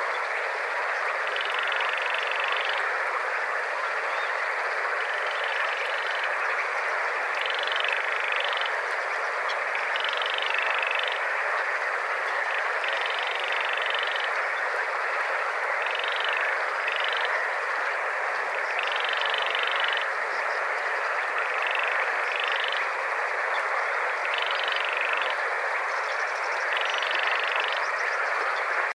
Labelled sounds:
Baillon's Crake (Zapornia pusilla)
- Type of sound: song